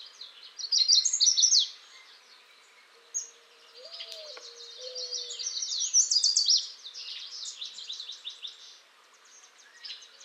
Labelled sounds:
American Yellow Warbler (Setophaga aestiva)
- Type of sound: song